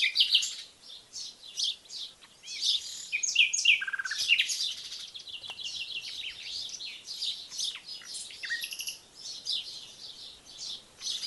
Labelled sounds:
House Sparrow (Passer domesticus)